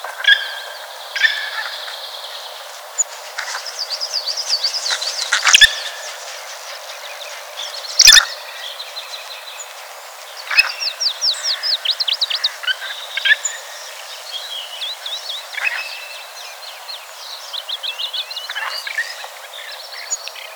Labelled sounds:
Greater Spotted Eagle (Clanga clanga)
- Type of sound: call
- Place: Tankhoy, Kabansky District, Zapovednik Reserve, Buryatiya Republits, Russia, Russian Federation
- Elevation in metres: 525
- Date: 2018-05-31 08:25
- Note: Volume increase and high pass using Audacity. Two carrion crows were chasing it hard